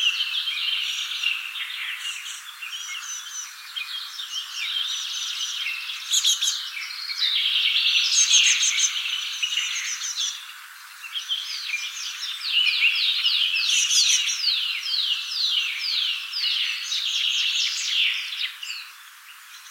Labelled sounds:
Great Tit (Parus major)
- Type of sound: call